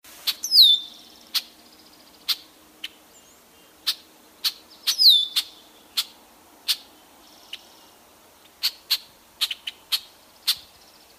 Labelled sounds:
Red-winged Blackbird (Agelaius phoeniceus)
- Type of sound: call
- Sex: male
- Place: Mason Valley Wildlife Management Area, Lyon County, Nevada, United States
- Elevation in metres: 1300
- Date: 2016-07-05 07:00
- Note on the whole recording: 2 males about 10ft up in a large riparian willow thicket, near what appeared to be a small breeding colony. Amplified and high pass filter with Audacity